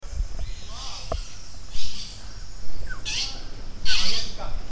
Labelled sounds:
Blue-winged Parakeet (Psittacula columboides)
- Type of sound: flight call
- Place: Molem National Park, Goa, India
- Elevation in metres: 70
- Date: 2010-01-11 08:00
- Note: not 100% sure about ID, see topic